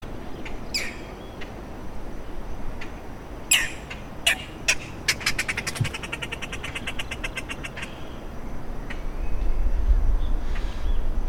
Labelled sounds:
Green Heron (Butorides virescens)
- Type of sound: flight call
- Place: Sámara, Provincia de Guanacaste, Costa Rica
- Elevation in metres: 10
- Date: 2017-01-18 06:00